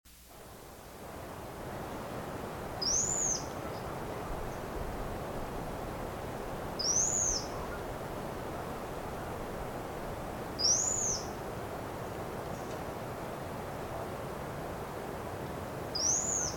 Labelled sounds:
Slaty-backed Chat-Tyrant (Ochthoeca cinnamomeiventris)
- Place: Vereda Carrizal, Sisavita, Colombia
- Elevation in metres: 2380
- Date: 2002-03-29